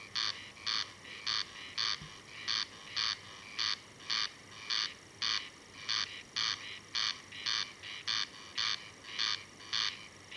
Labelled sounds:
Corn Crake (Crex crex)
- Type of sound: song